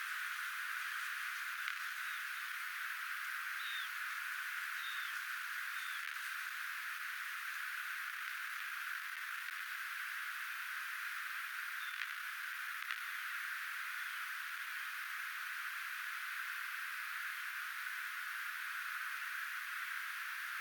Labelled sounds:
Dunlin (Calidris alpina)
- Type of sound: flight call
- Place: Bodegraven, Bodegraven-Reeuwijk, Zuid-Holland, Netherlands
- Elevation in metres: 0
- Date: 2018-10-18 00:34
- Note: Flight call during NFC session from backyard of my house